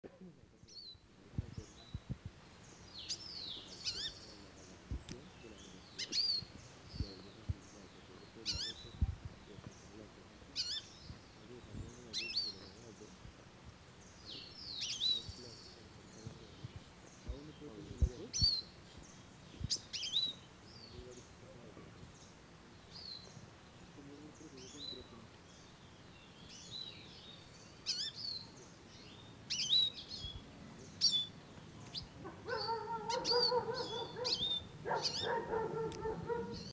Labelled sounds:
Lesser Goldfinch (Spinus psaltria)
- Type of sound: song
- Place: Fusagasuga, Vereda San Miguel, cerca al nacimiento del rio Chocho, Colombia
- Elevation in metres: 2510
- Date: 2006-12-12 08:12